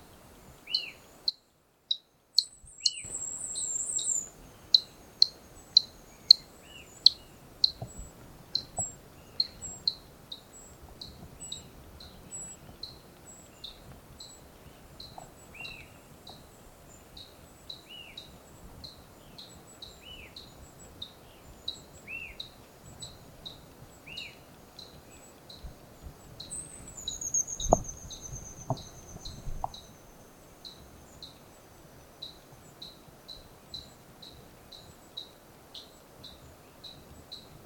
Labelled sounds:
White-throated Treerunner (Pygarrhichas albogularis)